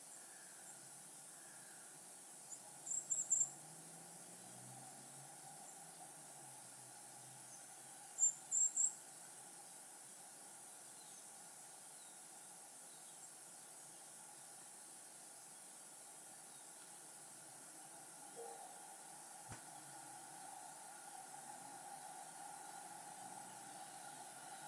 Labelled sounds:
Goldcrest (Regulus regulus)
- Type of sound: call